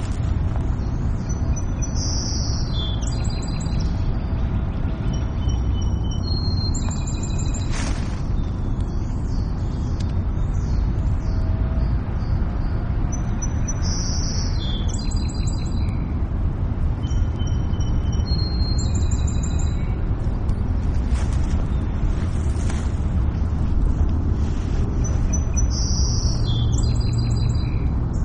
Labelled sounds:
Song Sparrow (Melospiza melodia)
- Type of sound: song